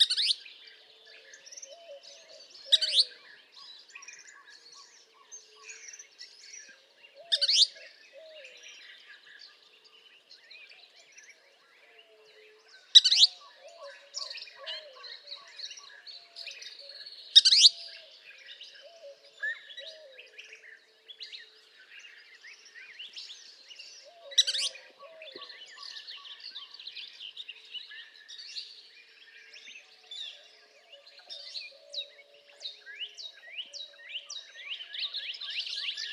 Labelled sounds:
Thick-billed Kingbird (Tyrannus crassirostris)
- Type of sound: call